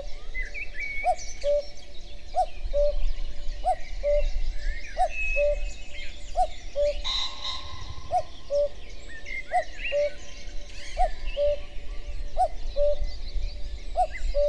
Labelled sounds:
Common Cuckoo (Cuculus canorus)
- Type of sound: song